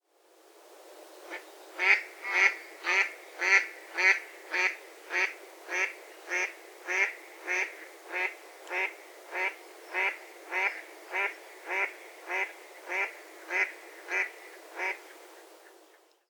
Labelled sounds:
Mallard (Anas platyrhynchos)
- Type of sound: call
- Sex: female
- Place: Angelteich Ruesdorfer Moor, Heide, Schleswig-Holstein, Germany
- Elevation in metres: 0
- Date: 2013-04-08 07:39
- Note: Sound trapped, a big bog pound surrounded by shrubs and trees in meadow land